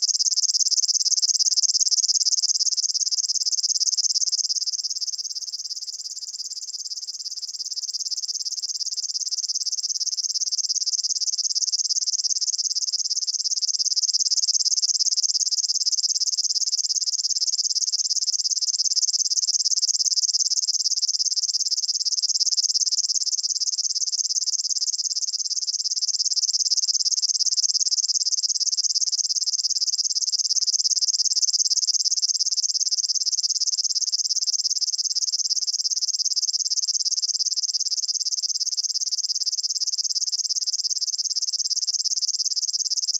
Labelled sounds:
River Warbler (Locustella fluviatilis)
- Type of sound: song